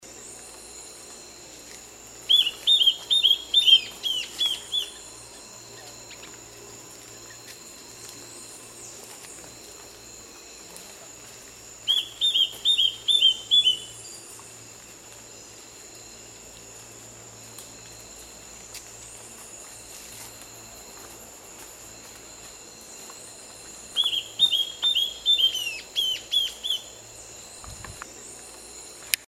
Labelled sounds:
Willis's Antbird (Cercomacroides laeta)
- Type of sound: song
- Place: Parque Ecológico de Gunma, Santa Bárbara do Pará, State of Pará, Brazil
- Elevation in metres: 40
- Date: 2013-05-04 07:00